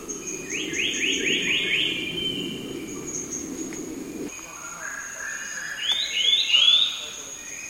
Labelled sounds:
Pale-blue Monarch (Hypothymis puella)
- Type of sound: song
- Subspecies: puella
- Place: Tangkoko Nature Reserve, Sulawesi, Indonesia
- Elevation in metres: 10
- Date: 2013-09-19 15:30